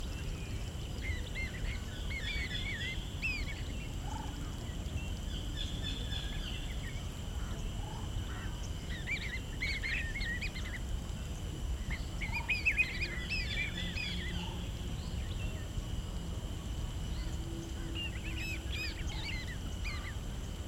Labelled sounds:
Crested Serpent Eagle (Spilornis cheela)
- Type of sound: call
- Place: Sungei Buloh Wetland Reserve, Singapore
- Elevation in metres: 10
- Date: 2022-02-12 10:00